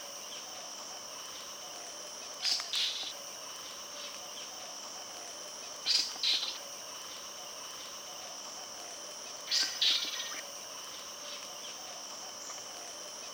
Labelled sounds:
Pin-striped Tit-Babbler (Mixornis gularis)
- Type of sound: call
- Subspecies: connectens
- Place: Tambon Ploi Waen, Amphoe Tha Mai, Chang Wat Chanthaburi, Thailand
- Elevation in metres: 60
- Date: 2019-08-21 08:15